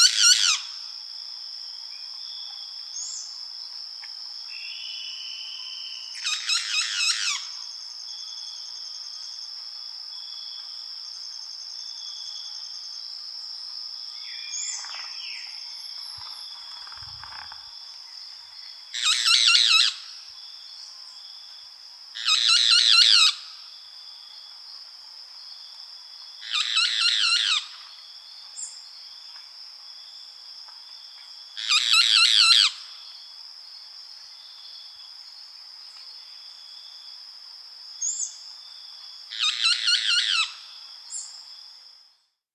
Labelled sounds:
Boat-billed Flycatcher (Megarynchus pitangua)
- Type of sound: call